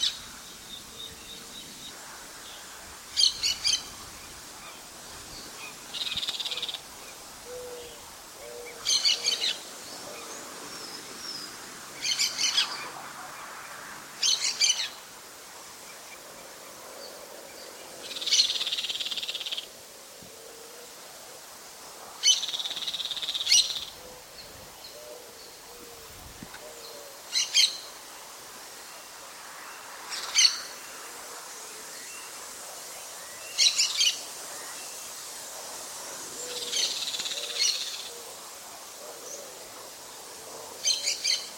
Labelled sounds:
Yellow-chevroned Parakeet (Brotogeris chiriri)
- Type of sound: call